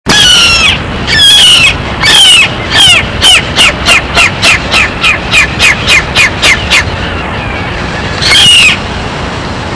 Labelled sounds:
Chimango Caracara (Milvago chimango)
- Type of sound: song
- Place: Facultad de Veterinaria, Universidad de Chile, La Pintana, Santiago., Chile
- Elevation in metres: 600
- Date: 2003-09-25 00:04